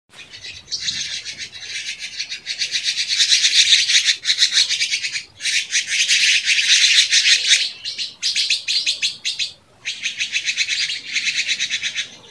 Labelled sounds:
Red-billed Blue Magpie (Urocissa erythroryncha)
- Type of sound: alarm call
- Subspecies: brevivexilla
- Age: adult
- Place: 千灵山, Beijing, China
- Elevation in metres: 100
- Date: 2022-02-09 17:23